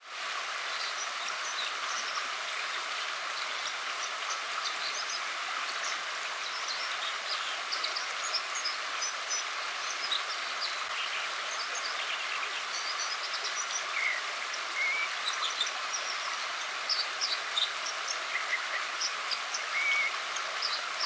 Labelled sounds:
White-throated Dipper (Cinclus cinclus)
- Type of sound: song
- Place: Hochtaunuskreis (near Oberursel (Taunus)), Darmstadt, Hessen, Germany
- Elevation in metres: 140
- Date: 2020-01-24 16:00
- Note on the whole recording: high pass filter, 2 birds seen